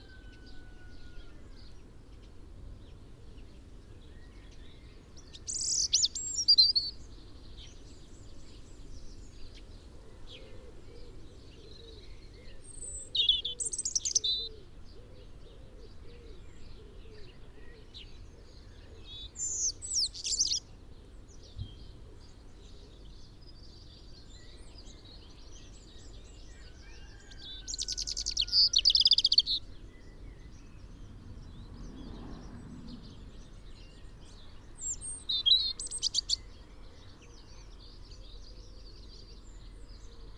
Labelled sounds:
European Robin (Erithacus rubecula)